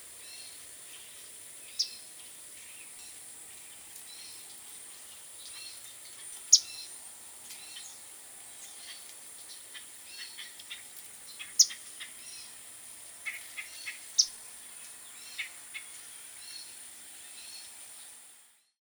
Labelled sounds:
Yellow-throated Warbler (Setophaga dominica)
- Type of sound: call